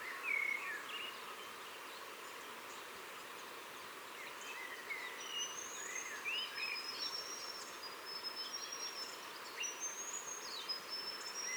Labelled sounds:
Pallid Cuckoo (Cacomantis pallidus)
- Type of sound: song